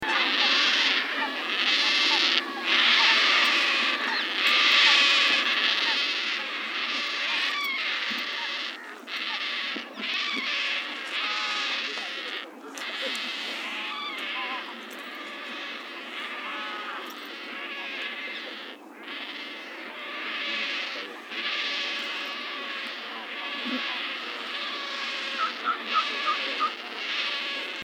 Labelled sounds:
Painted Stork (Mycteria leucocephala)
- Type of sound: begging call, call
- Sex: female, male
- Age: juvenile
- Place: Sultanpur Bird Sanctuary, India
- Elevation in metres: 220
- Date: 2013-01-20 08:15
- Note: Recording of a group of birds, including adults and juveniles, at a nesting site at the edge of the lake